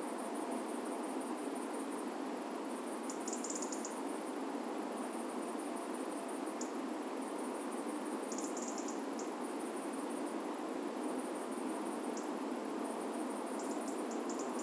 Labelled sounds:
European Robin (Erithacus rubecula)
- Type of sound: call